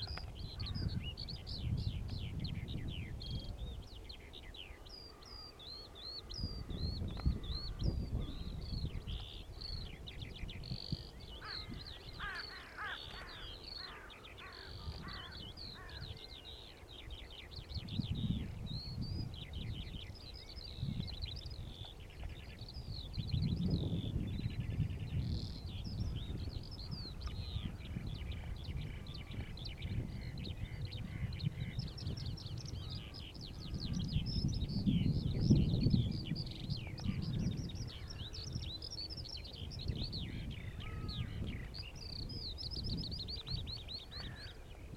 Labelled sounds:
Eurasian Skylark (Alauda arvensis)
- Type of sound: song